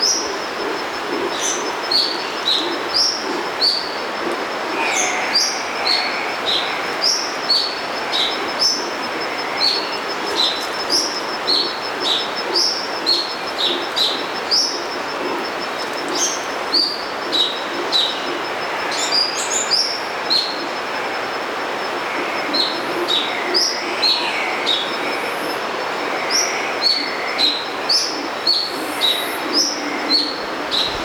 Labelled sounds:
Crested Ant Tanager (Habia cristata)